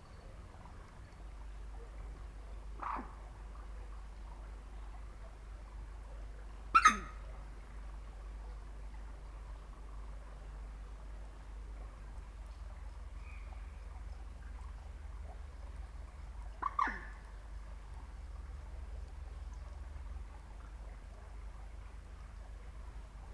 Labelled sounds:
Common Moorhen (Gallinula chloropus)
- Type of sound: call